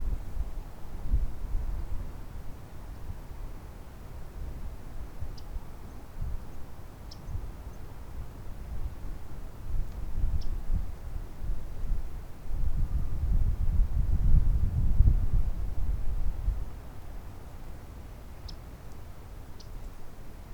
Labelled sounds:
Myrtle Warbler (Setophaga coronata)
- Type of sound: call
- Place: Avalon High Dunes, Avalon, Cape May County, New Jersey, United States
- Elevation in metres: 0
- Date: 2017-01-19 14:46